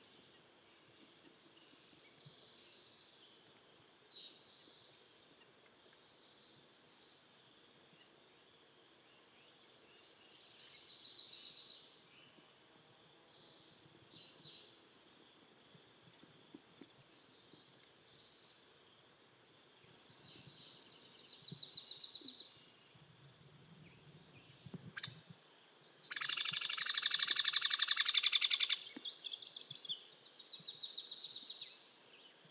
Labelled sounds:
Hairy Woodpecker (Leuconotopicus villosus)